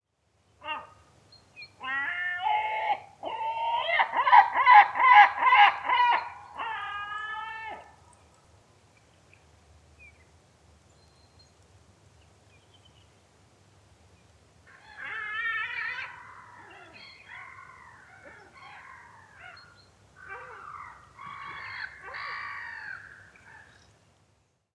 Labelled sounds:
Great Black-backed Gull (Larus marinus)
- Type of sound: call
- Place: Fårskäret, Nordmaling Municipality, Västerbottens län, Sweden
- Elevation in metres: 0
- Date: 2023-05-04 19:00